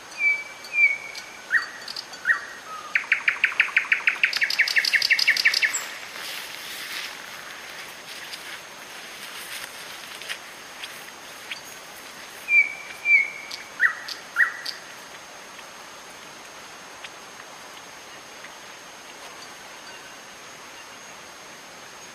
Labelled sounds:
Thrush Nightingale (Luscinia luscinia)
- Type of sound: song